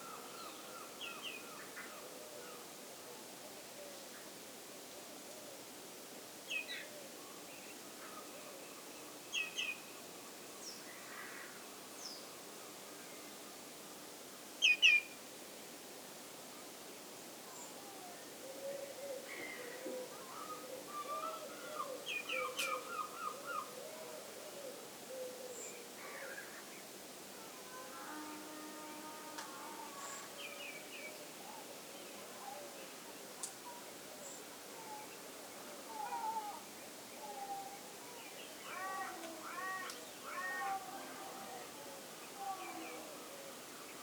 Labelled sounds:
Common Greenshank (Tringa nebularia)
- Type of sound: call, flight call
- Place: Knott End-on-Sea, Fylde, Lancashire, England, United Kingdom
- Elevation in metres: 0
- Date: 2021-08-27 06:26